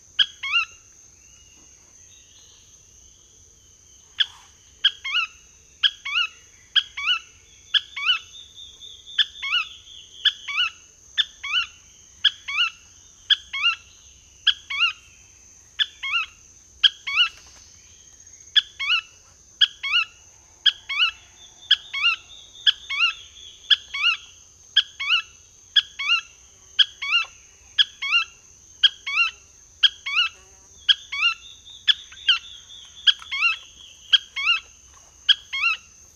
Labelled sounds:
Ruddy Spinetail (Synallaxis rutilans)
- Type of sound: song